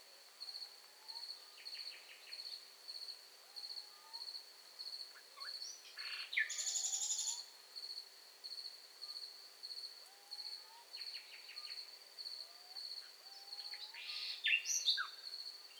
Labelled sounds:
Common Nightingale (Luscinia megarhynchos)